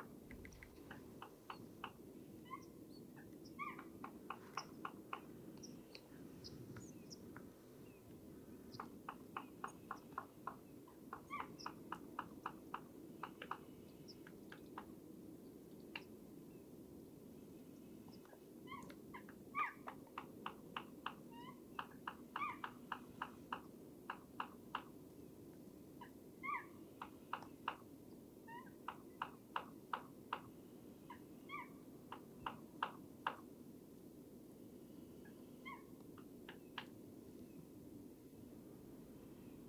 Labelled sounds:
Black Woodpecker (Dryocopus martius)